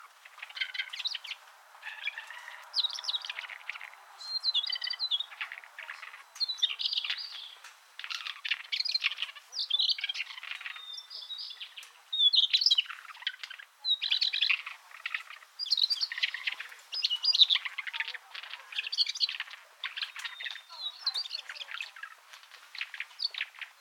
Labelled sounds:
Taiwan Shortwing (Brachypteryx goodfellowi)
- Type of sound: song
- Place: Yushan National Park, Nantou County, Taiwan Province, Taiwan
- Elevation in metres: 2600
- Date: 2023-11-12 09:32